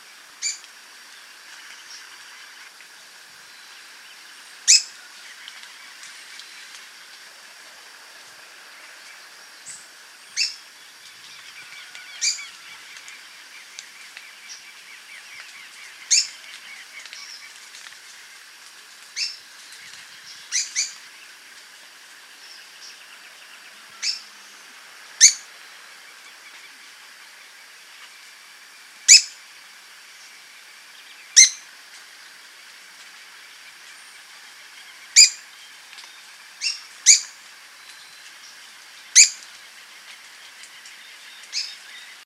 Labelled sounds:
White-throated Spadebill (Platyrinchus mystaceus)
- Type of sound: call